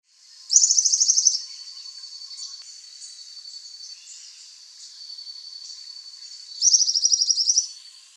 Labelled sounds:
Southern Bristle Tyrant (Pogonotriccus eximius)
- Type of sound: song
- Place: PN Ybyturuzu, Central, Paraguay
- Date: 2000-08-23